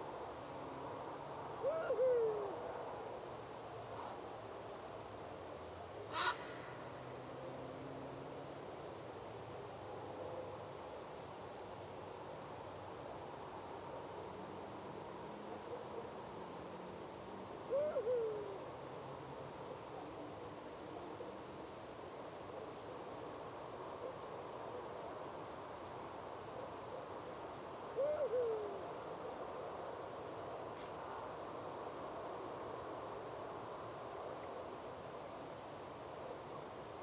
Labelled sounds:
Eurasian Eagle-Owl (Bubo bubo)
- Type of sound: song